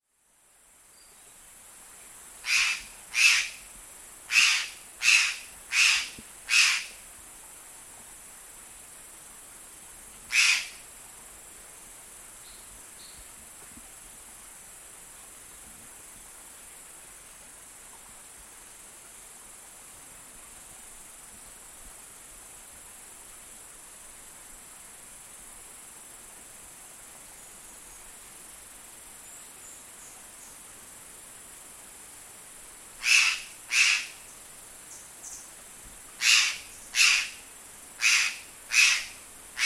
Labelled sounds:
White-throated Magpie-Jay (Calocitta formosa)
- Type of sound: call
- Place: Grounds of Los Tarrales, Guatemala
- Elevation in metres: 750
- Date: 2018-07-25 10:30
- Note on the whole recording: Adult and juveniles in small group, calling from tall trees over track to Lagoon trail